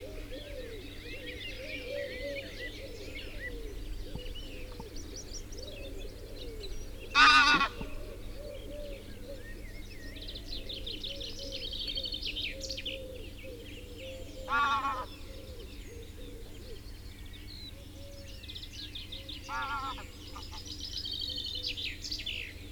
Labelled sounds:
Greylag Goose (Anser anser)
- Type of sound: flight call
- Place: Ryedale District (near Helperthorpe), North Yorkshire, England, United Kingdom
- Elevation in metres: 80
- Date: 2017-05-20 05:25
- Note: Greylag goose calls ... not filtered ... parabolic ... background noise